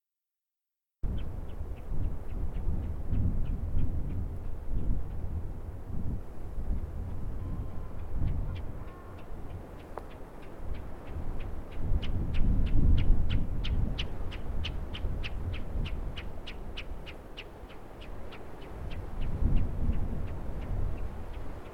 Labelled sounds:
Fuegian Snipe (Gallinago stricklandii)
- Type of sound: nocturnal flight call
- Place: Punta Arenas, Magallanes Province, Magallanes and Chilean Antarctica, Chile
- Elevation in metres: 55
- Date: 2021-11-09 22:00